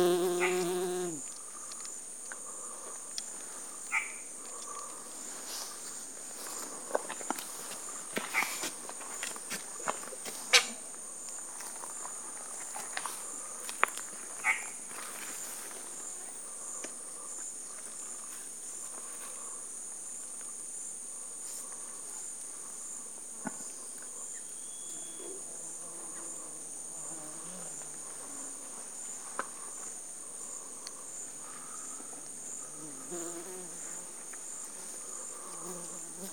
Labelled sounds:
Azure-naped Jay (Cyanocorax heilprini)
- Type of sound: call